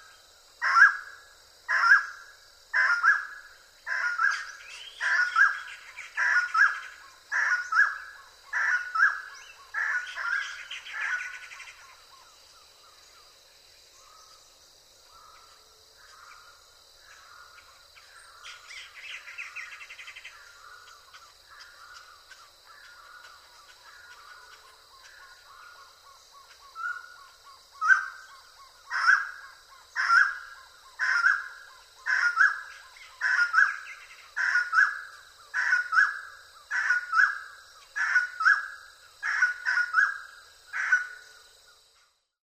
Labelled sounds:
Buffy-crowned Wood Partridge (Dendrortyx leucophrys)
- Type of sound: song